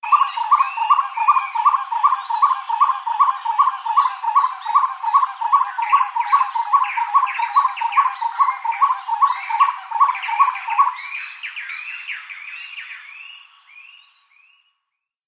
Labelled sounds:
Spot-winged Wood Quail (Odontophorus capueira)
- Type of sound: song
- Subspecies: capueira
- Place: Reserva Ecológica de Guapi Açu (REGUA), RJ, Brazil
- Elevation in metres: 400
- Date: 2015-10-28 07:00